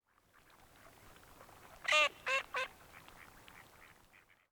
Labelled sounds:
Eurasian Teal (Anas crecca)
- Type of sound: call
- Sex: female
- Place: Gmina Krzywiń (near Krzywiń), Powiat kościański, Wielkopolskie, Poland
- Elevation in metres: 70
- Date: 2021-08-12 00:33